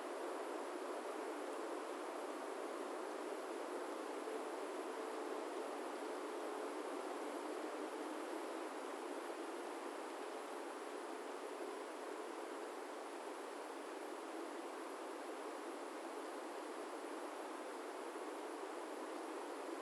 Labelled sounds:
Tawny Owl (Strix aluco)
- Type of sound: call